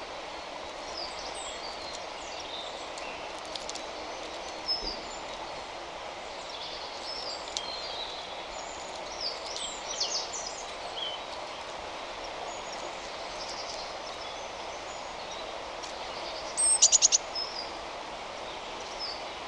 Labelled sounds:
Great Tit (Parus major)